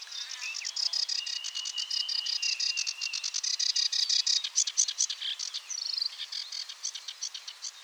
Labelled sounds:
Eurasian Reed Warbler (Acrocephalus scirpaceus)
- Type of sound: song
- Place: Mézières-en-Brenne, Indre, Centre-Val de Loire, France
- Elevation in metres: 100
- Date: 2021-06-13 13:38